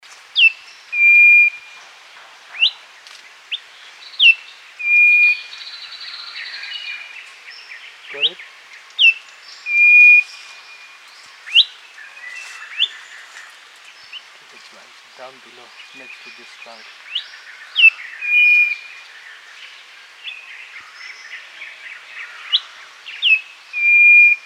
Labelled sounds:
Pale-breasted Illadopsis (Illadopsis rufipennis)
- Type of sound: song
- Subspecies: rufipennis
- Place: Rondo Retreat garden and nearby trail system, Kakamega Forest, Kakamega County, Kenya
- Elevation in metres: 1600
- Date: 2018-11-22 12:07